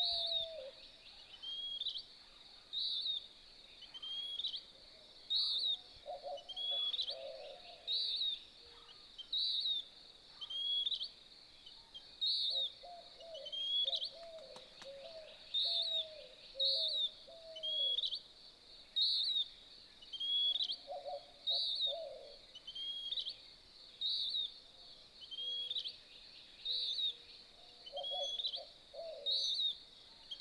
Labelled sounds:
Western Wood Pewee (Contopus sordidulus)
- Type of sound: dawn song